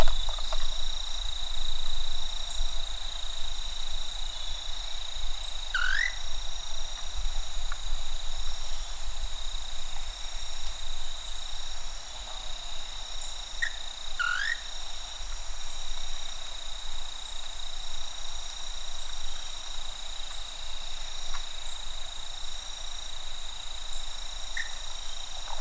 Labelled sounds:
Northern Bentbill (Oncostoma cinereigulare)
- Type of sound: song
- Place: Lagos de Montebello, Chiapas, Mexico
- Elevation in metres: 1600
- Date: 2007-06-16 10:00